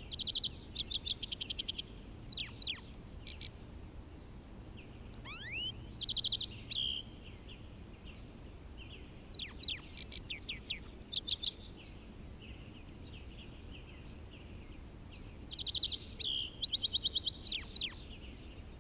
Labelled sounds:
Lark Sparrow (Chondestes grammacus)
- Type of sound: song